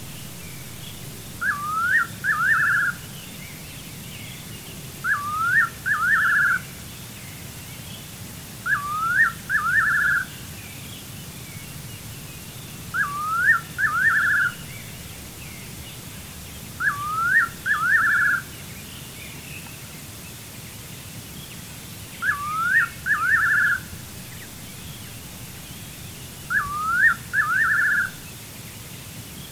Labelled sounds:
Fiery-necked Nightjar (Caprimulgus pectoralis)
- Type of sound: call
- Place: Port Alfred, Western District, Eastern Cape, South Africa
- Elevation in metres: 220
- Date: 2015-11-28 04:30
- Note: Birds seen in trees along the road in response to call up